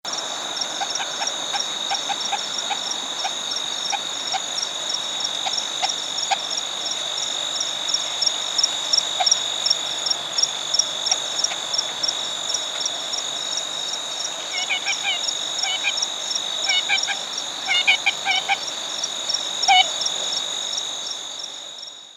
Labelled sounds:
Lesser Nighthawk (Chordeiles acutipennis)
- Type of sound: flight call
- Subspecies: acutipennis
- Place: Maraú, BA. Saquaíra, Brazil
- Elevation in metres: 10
- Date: 2001-01-23 19:30
- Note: Sand dunes beside road. Two different vocalisations